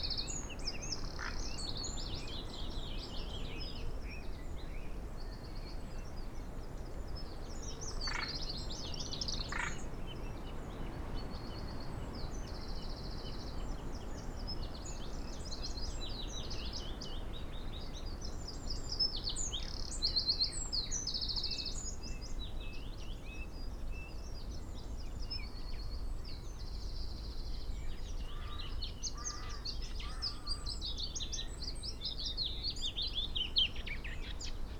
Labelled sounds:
Willow Warbler (Phylloscopus trochilus)
- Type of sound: song